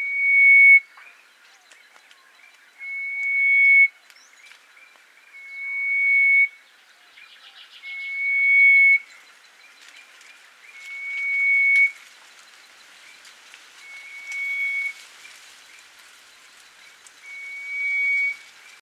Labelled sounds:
Rubeho Warbler (Scepomycter rubehoensis)